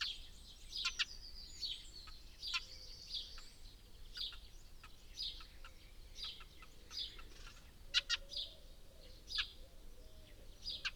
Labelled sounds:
Eurasian Tree Sparrow (Passer montanus)
- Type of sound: call